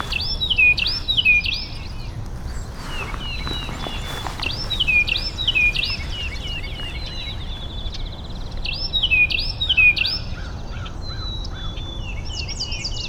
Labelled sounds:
Carolina Wren (Thryothorus ludovicianus)
- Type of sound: song
- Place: Haldimand (near York), Haldimand County, Ontario, Canada
- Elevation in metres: 180
- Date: 2016-05-11 5:50